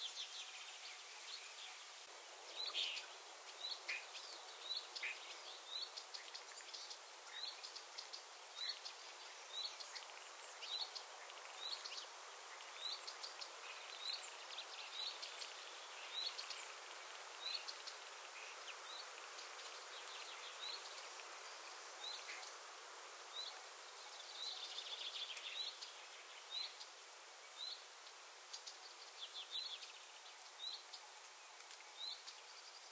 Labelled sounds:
Common Redstart (Phoenicurus phoenicurus)